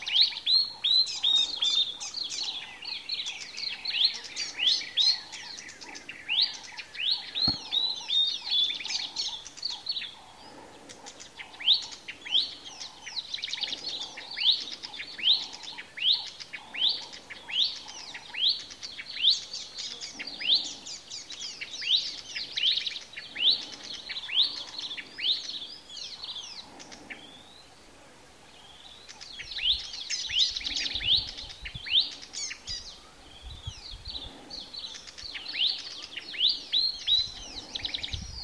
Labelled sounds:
Red-faced Cisticola (Cisticola erythrops)
- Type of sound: song
- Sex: male
- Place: Choma, Southern, Zambia
- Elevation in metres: 1400
- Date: 2015-02-10 08:30
- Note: Two birds interacting in canopy of miombo woodland